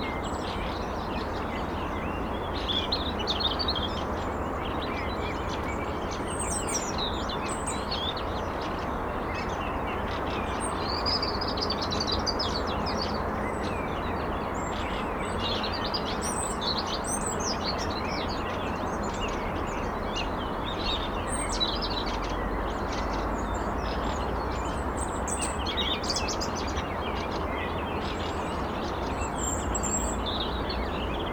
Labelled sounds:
European Robin (Erithacus rubecula)
- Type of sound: song